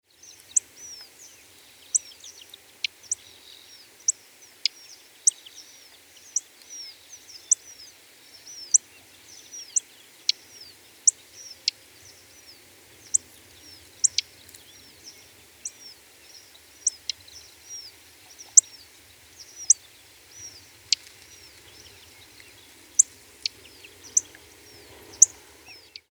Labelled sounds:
Little Bunting (Emberiza pusilla)
- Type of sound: alarm call
- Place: Beringovsky Coast, Anadyrsky District, Chukotskiy, Russian Federation
- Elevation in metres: 20
- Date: 2019-07-01 09:30
- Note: The sharp high-pitched "zip" call. The deeper "dack" call is from Dusky Warbler. Anxious sounds in breeding area